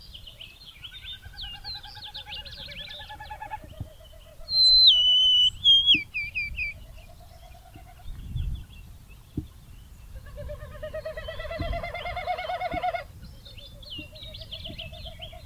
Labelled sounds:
Golden-crowned Sparrow (Zonotrichia atricapilla)
- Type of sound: song
- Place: Kougarok Rd at Grand Central River bridge, Nome, Alaska, United States
- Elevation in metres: 140
- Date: 2018-05-27 09:30